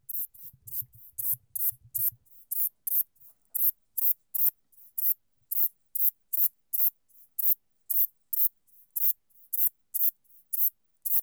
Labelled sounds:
Ephippiger diurnus
- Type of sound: calling song
- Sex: male
- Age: adult
- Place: Posbank, Netherlands
- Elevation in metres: 90
- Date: 1993-09-11
- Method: studio recording
- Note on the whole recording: m,ind.2,roep, 20cm, in bak+lamp, 26°C, setting:3